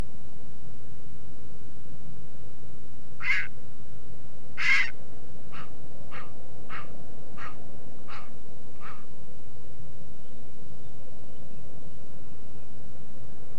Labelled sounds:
Grey Heron (Ardea cinerea)
- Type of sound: nocturnal flight call
- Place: Tacumshane, Wexford, County Wexford, Ireland
- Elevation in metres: 0
- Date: 2021-12-17 02:30